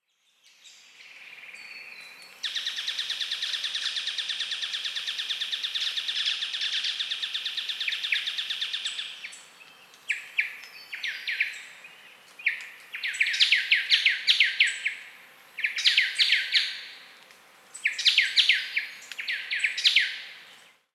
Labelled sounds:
White-cheeked Honeyeater (Phylidonyris niger)
- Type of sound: call, song
- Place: Yuraygir National Park, New South Wales, Australia
- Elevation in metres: 10
- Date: 2015-10-17 08:30